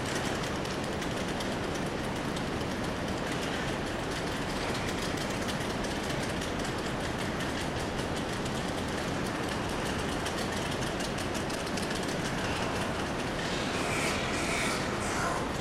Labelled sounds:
Oilbird (Steatornis caripensis)